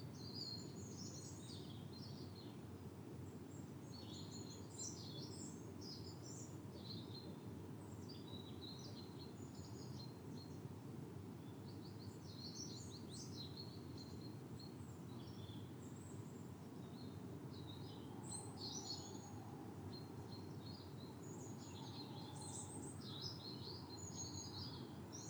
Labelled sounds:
Eurasian Blue Tit (Cyanistes caeruleus)
- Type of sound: call